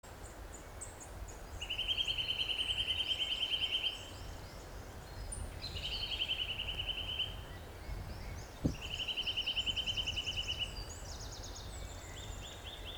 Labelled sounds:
Eurasian Nuthatch (Sitta europaea)
- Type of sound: song
- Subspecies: rubiginosa
- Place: Lerik, Ardabil Province, Azerbaijan
- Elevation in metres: 1100
- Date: 2019-04-05 13:00